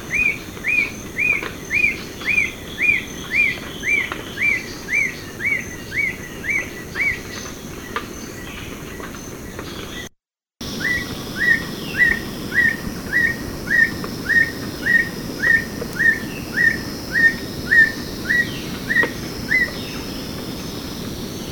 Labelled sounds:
Black Bushbird (Neoctantes niger)
- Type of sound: duet